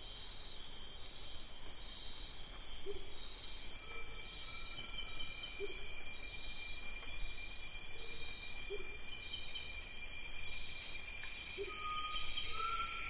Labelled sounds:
Rufous Motmot (Baryphthengus martii)
- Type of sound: song